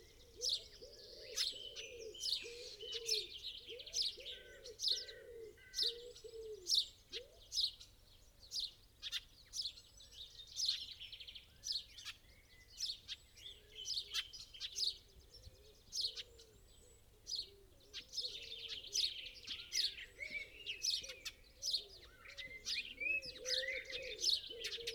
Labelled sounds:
House Sparrow (Passer domesticus)
- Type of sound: call